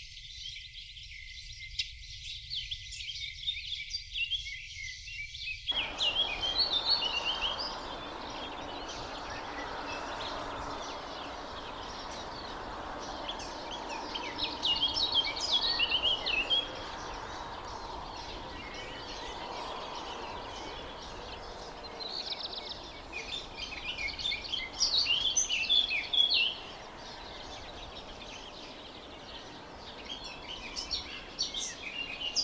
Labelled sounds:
Eurasian Blackcap (Sylvia atricapilla)
- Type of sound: song